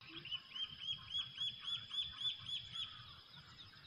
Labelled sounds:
Gabar Goshawk (Micronisus gabar)
- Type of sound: call
- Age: adult
- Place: Mandegee farm, oloitoktok, Kenya
- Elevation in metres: 1500
- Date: 2020-11-13 7:45
- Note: a dark morph bird on top of a large tree